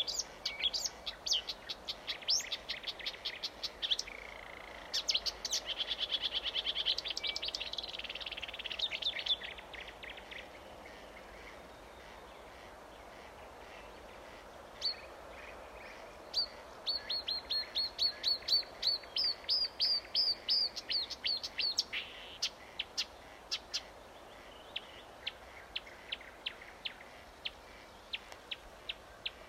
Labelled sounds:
Marsh Warbler (Acrocephalus palustris)
- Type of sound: song